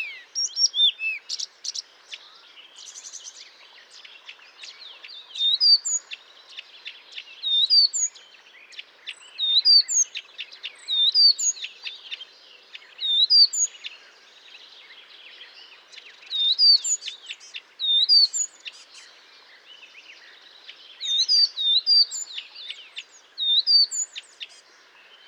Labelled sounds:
Blyth's Reed Warbler (Acrocephalus dumetorum)
- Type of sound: song